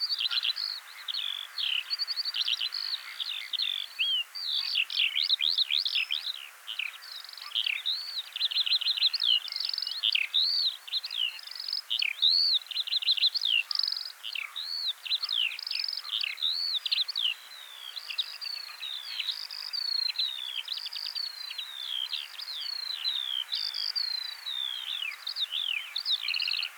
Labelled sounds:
Eurasian Skylark (Alauda arvensis)
- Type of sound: song